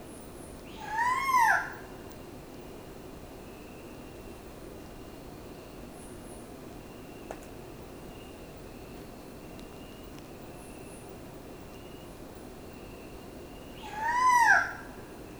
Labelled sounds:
Black-banded Owl (Strix huhula)
- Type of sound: call
- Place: Cabañas San Isidro, Cosanga, Quijos, Napo, Ecuador
- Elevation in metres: 2100
- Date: 2023-02-20 22:40